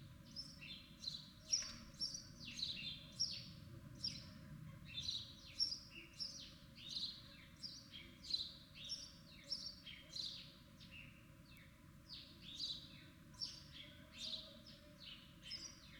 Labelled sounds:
House Sparrow (Passer domesticus)